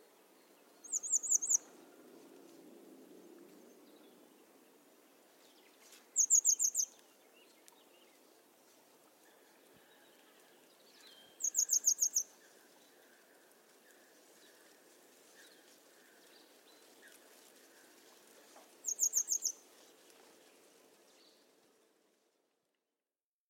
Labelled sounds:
Grey Wagtail (Motacilla cinerea)
- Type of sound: song